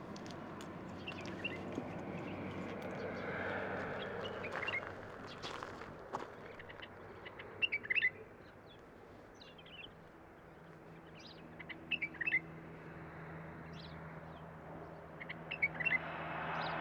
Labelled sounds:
White-eared Bulbul (Pycnonotus leucotis)
- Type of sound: song
- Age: adult
- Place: Asimah, Fujairah, United Arab Emirates
- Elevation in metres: 550
- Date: 2022-10-27 06:30